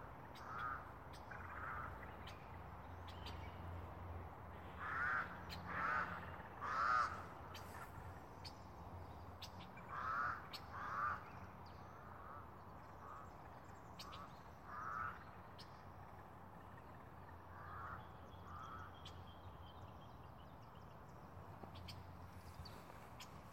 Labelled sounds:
Holub's Golden Weaver (Ploceus xanthops)
- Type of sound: call